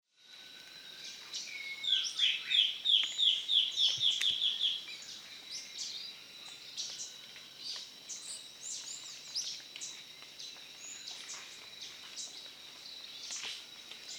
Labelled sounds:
Bare-crowned Antbird (Gymnocichla nudiceps)
- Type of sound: song
- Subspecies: chiroleuca
- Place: Near Lake Arenal, Alajuela, Costa Rica
- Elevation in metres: 600
- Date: 2010-03-19 12:51